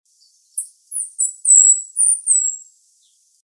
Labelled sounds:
Madagascar Yellowbrow (Crossleyia xanthophrys)
- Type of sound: song
- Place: Ranomafana National Park, Vohiparara, Madagascar
- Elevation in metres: 950
- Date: 2012-11-13